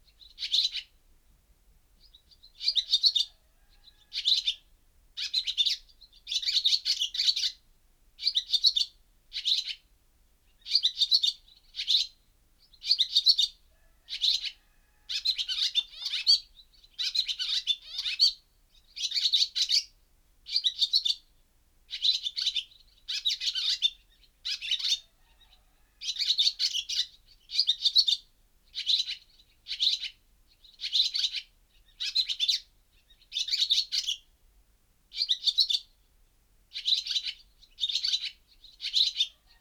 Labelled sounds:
Barn Swallow (Hirundo rustica)
- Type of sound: song